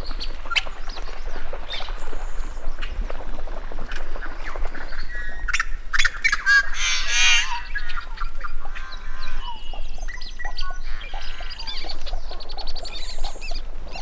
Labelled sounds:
Blåvingeand (Anas discors)
- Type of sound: call